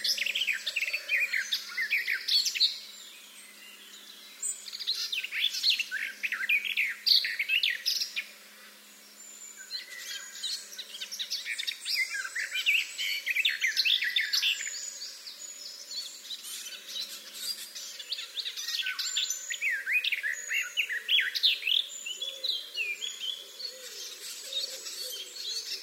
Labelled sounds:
Garden Warbler (Sylvia borin)
- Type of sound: song